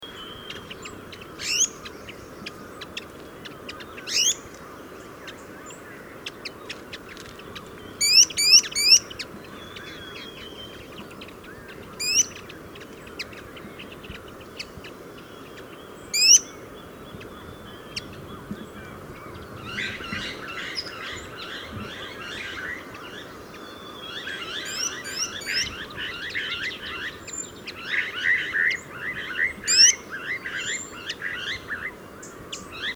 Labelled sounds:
Whiskered Yuhina (Yuhina flavicollis)
- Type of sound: call
- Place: Lama Camp, near Eaglenest WLS, Arunachal Pradesh, India
- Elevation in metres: 2400
- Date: 2019-04-22 06:00